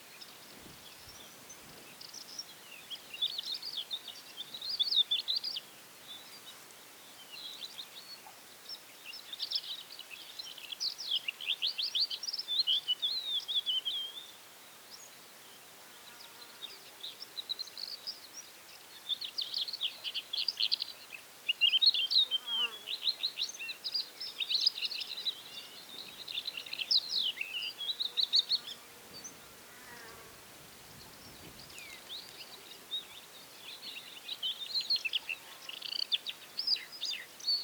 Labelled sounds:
Thekla's Lark (Galerida theklae)